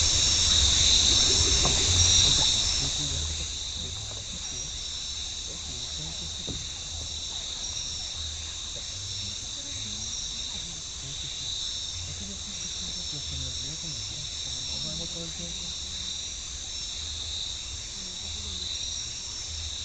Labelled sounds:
Spectacled Owl (Pulsatrix perspicillata)
- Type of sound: song
- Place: Guáquira, San Felipe, Yaracuy, Venezuela
- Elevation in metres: 110
- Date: 2016-05-14 21:13